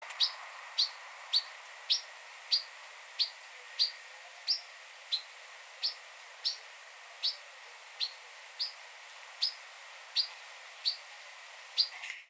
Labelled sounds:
European Pied Flycatcher (Ficedula hypoleuca)
- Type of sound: call
- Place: Mława (near Mlawa), Mława County, Mazowieckie, Poland
- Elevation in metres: 150
- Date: 2013-08-03 08:30